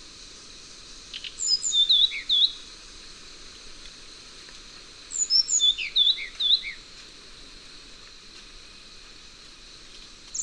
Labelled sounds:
Blue-throated Blue Flycatcher (Cyornis rubeculoides)
- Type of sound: song